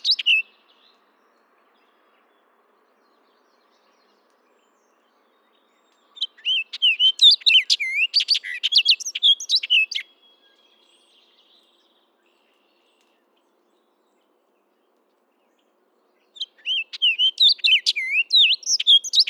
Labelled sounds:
Orchard Oriole (Icterus spurius)
- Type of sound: song